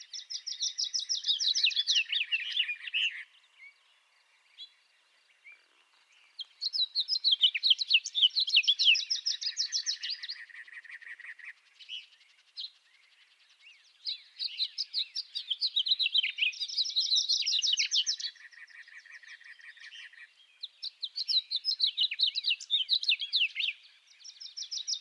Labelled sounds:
House Finch (Haemorhous mexicanus)